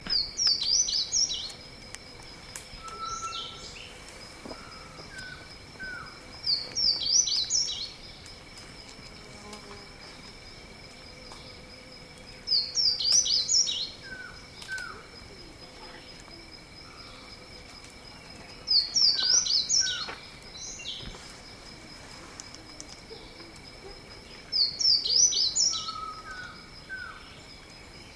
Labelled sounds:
Cabanis's Seedeater (Amaurospiza concolor)
- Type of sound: song
- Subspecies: concolor
- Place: Cañon del Sumidero, Chiapas, Mexico
- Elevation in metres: 1200
- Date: 2015-07-12 09:55
- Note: Olympus LS-11, internal mic